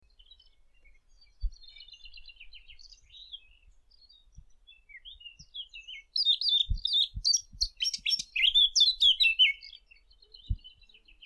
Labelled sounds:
Eurasian Blackcap (Sylvia atricapilla)
- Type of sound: song
- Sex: male
- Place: Cérilly, Allier, Auvergne-Rhône-Alpes, France
- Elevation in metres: 300
- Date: 2019-03-31 10:00